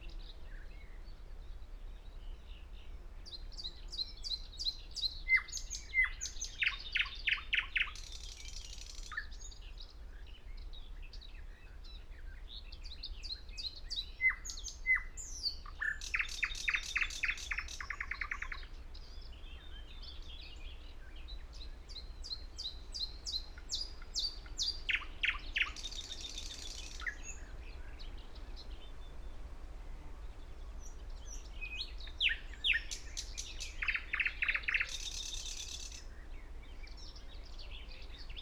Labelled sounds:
Thrush Nightingale (Luscinia luscinia)
- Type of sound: song